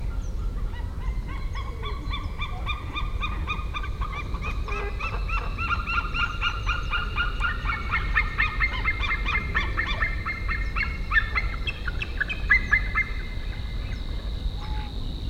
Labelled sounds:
White-tailed Eagle (Haliaeetus albicilla)
- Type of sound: call
- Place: Landkreis Vorpommern-Greifswald (near Bugewitz), Mecklenburg-Vorpommern, Germany
- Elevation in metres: 0
- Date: 2020-07-14 07:30